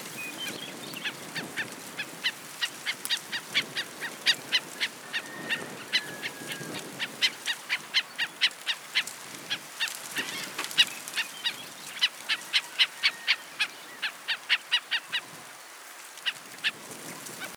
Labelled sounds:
Black-necked Stilt (Himantopus mexicanus)
- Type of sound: call